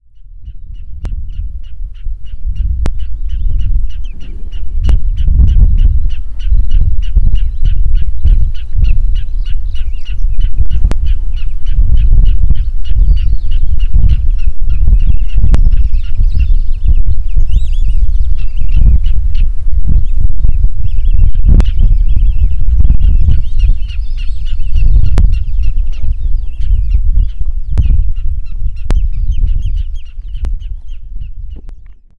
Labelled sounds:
Greater Yellowlegs (Tringa melanoleuca)
- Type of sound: begging call
- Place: Brazabrantes, Goiás, Brazil
- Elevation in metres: 750
- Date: 2022-04-17 06:00